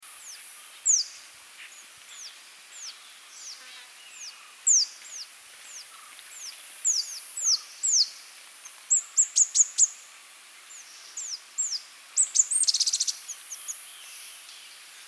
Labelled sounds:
Purple-rumped Sunbird (Leptocoma zeylonica)
- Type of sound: call
- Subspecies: flaviventris
- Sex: female, male
- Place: Thattekad Bird Sanctuary--Urulanthanni, Idukki County, Kerala, India
- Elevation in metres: 60
- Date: 2016-02-01 16:21
- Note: female calling followed by male starting about 9s